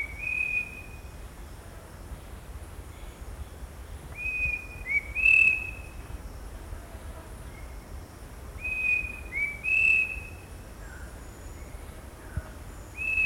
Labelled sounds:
Brush Cuckoo (Cacomantis variolosus)
- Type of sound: song